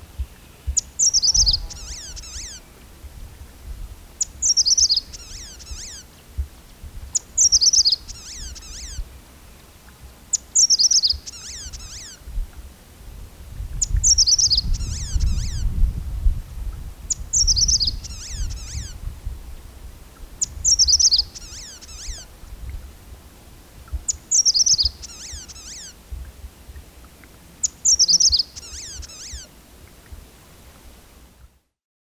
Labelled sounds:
Grey-sided Bush Warbler (Cettia brunnifrons)
- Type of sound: song